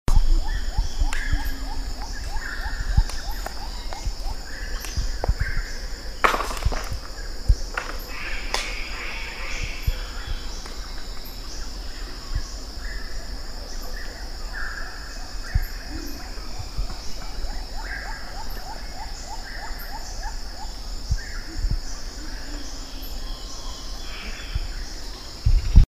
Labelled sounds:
Amboyna Cuckoo-Dove (Macropygia amboinensis)
- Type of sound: song
- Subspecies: amboinensis
- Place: Seram, Indonesia